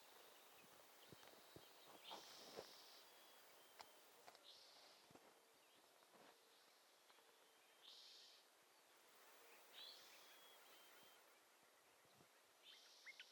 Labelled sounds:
California Thrasher (Toxostoma redivivum)
- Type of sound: song